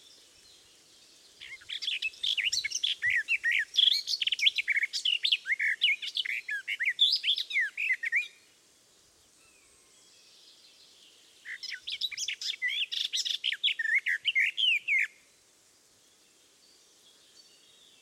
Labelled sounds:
Garden Warbler (Sylvia borin)
- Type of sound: song